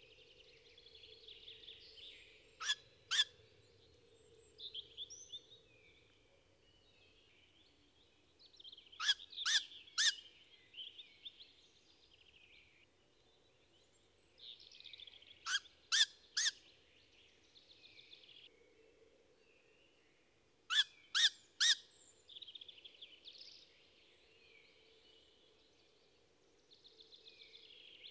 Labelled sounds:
Great Grey Owl (Strix nebulosa)
- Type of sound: begging call